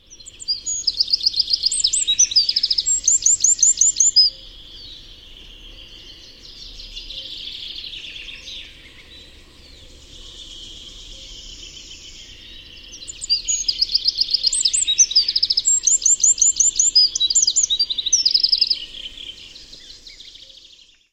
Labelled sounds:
Eurasian Wren (Troglodytes troglodytes)
- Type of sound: song
- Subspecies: troglodytes
- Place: Tikkamäki, Muurame, Central Finland, Finland
- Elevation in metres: 140
- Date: 2007-05-19 07:00